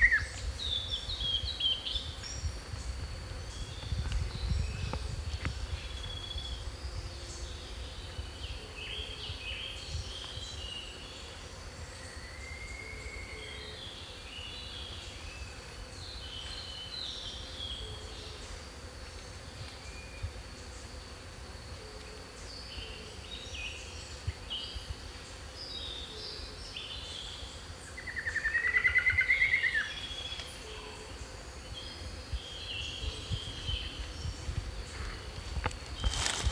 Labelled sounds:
Rusty-breasted Antpitta (Grallaricula ferrugineipectus)
- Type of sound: song